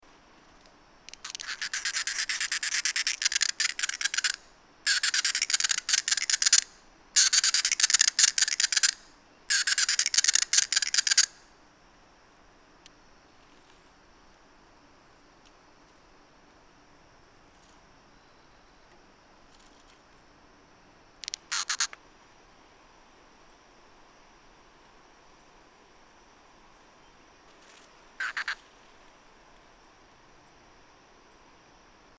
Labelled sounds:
White-headed Wren (Campylorhynchus albobrunneus)
- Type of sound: call, song
- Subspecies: harterti
- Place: RNA Las Tangaras, Choco, Colombia
- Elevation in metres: 1800
- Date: 2011-06-24 09:00
- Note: natural vocalization; song and calls from two of a group of nine or ten birds. The churring calls were given in flight, and the more syncopated ones upon landing